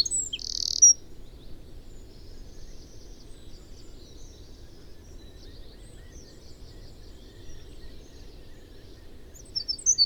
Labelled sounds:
Eurasian Wren (Troglodytes troglodytes)
- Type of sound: song